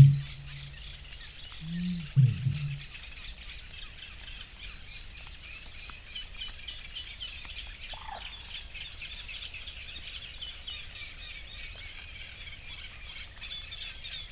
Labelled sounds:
Eurasian Bittern (Botaurus stellaris)
- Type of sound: song